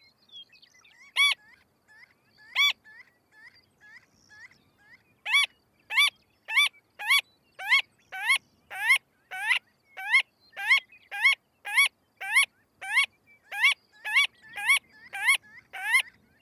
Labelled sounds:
Marbled Godwit (Limosa fedoa)
- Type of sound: call